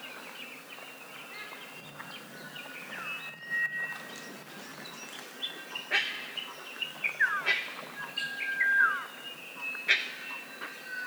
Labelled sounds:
White-thighed Hornbill (Bycanistes albotibialis)
- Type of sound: call